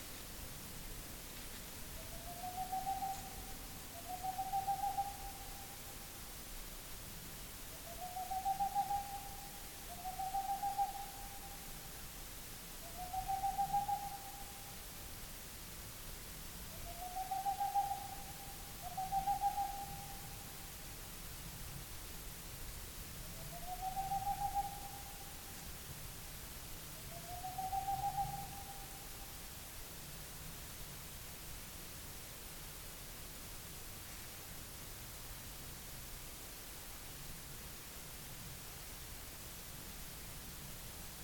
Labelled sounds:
Boreal Owl (Aegolius funereus)
- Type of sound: song